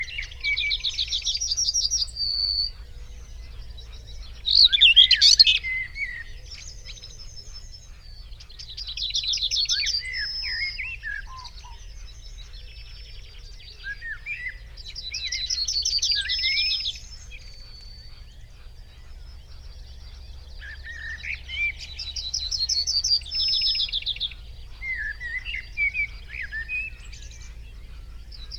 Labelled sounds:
Yellowhammer (Emberiza citrinella)
- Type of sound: song
- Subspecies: citrinella
- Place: Ryedale District, (near Helperthorpe), North Yorkshire, England, United Kingdom
- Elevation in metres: 80
- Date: 2019-05-15 04:43
- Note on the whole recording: Yellowhammer song soundscape ... not filtered ... SASS ... background noise ... taken from extended recording